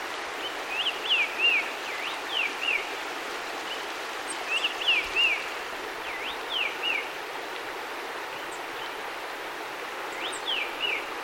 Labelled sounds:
Elliot's Laughingthrush (Trochalopteron elliotii)
- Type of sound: song
- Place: Bei Zha Forest Reserve, Qinghai, China
- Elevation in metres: 4000
- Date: 2014-07-08 12:30